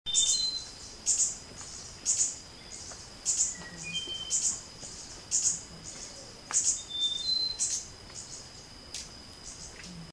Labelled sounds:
Lesser Violetear (Colibri cyanotus)
- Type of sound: song
- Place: between Minca and RNA El Dorado, Sierra de Santa Marta, Magdalena, Colombia
- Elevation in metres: 800
- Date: 2013-06-13 07:00